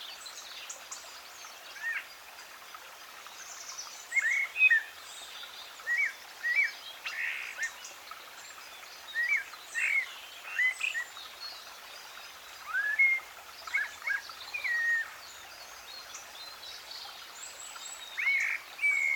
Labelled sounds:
Common Blackbird (Turdus merula)